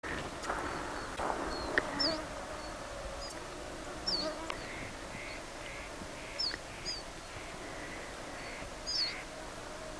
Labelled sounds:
Common Chiffchaff (Phylloscopus collybita)
- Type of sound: begging call
- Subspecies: tristis
- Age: juvenile
- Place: Khonuu, Momskiy Natsional'nyy Ulus, Respublika Sakha (Yakutiya), Russian Federation
- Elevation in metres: 190
- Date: 2018-07-10 09:30